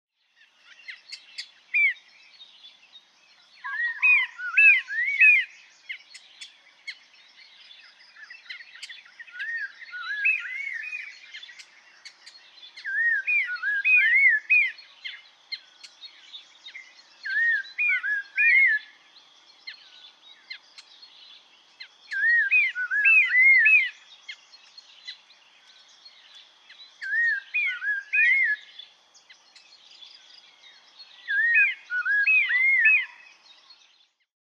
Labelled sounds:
Abbott's Babbler (Malacocincla abbotti)
- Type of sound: call, song
- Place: Kuala Selangor, Selangor, Malaysia
- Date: 2014-06-09 07:30